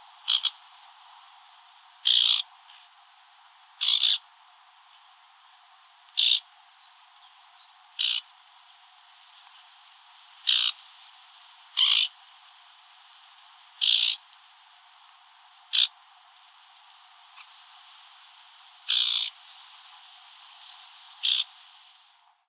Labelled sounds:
Eurasian Reed Warbler (Acrocephalus scirpaceus)